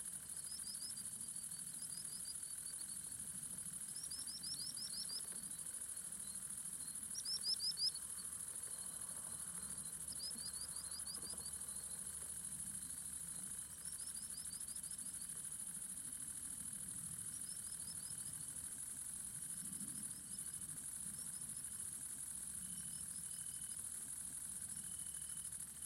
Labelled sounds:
Common Sandpiper (Actitis hypoleucos)
- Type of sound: nocturnal flight call
- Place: Cabane Vauban (near Carolles), Manche, Normandie, France
- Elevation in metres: 40
- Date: 2023-08-18 00:32